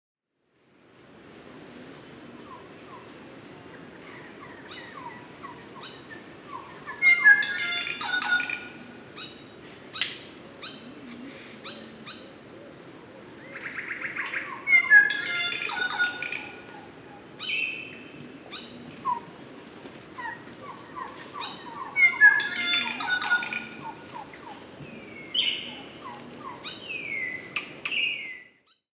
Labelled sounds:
Spangled Drongo (Dicrurus bracteatus)
- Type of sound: call, song
- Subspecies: carbonarius
- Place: near Marandan Weser, Batanta, Indonesia
- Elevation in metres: 30
- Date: 2019-08-24 08:00